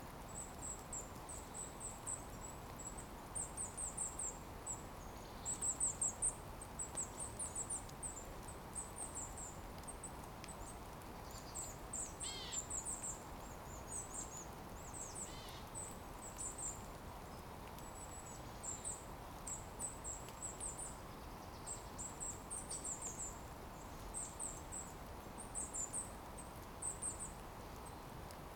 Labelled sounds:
Willow Tit (Poecile montanus)
- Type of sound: call
- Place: Sirgumetsa, Luunja Parish, Tartu maakond, Estonia
- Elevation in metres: 60
- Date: 2020-02-08 10:30